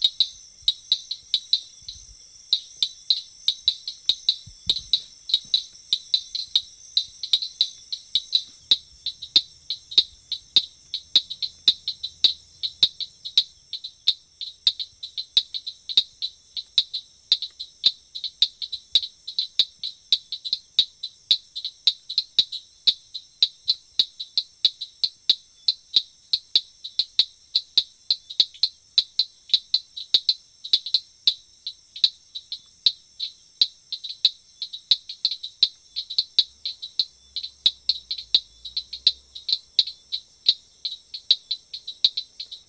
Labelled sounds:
Hyperolius baumanni